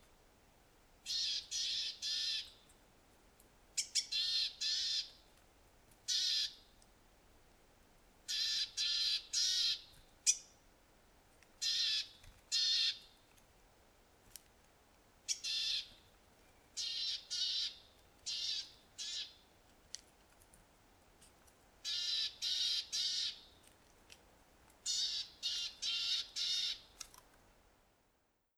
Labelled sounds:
Willow Tit (Poecile montanus)
- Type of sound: call